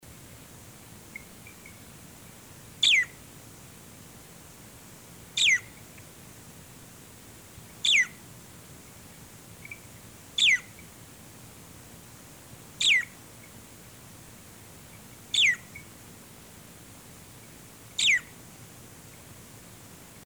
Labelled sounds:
Tawny Antpitta (Grallaria quitensis)
- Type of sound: call
- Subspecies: quitensis
- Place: Cotopaxi: Laguna de Limpiopungo, Ecuador
- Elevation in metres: 3850
- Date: 1983-10-08